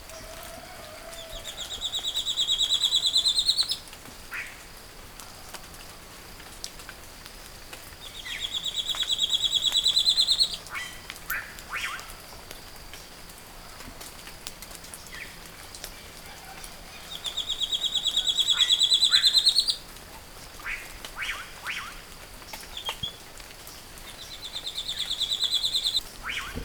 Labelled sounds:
Rufous Gnateater (Conopophaga lineata)
- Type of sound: song
- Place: Rio Preto, Itanhaém, São Paulo, Brazil
- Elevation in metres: 20
- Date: 2016-08-09 07:31